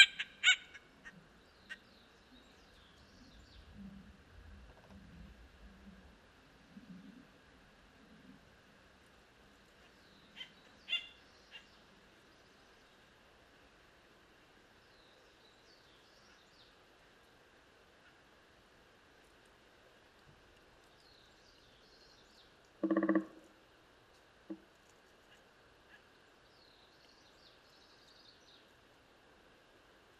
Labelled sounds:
Acorn Woodpecker (Melanerpes formicivorus)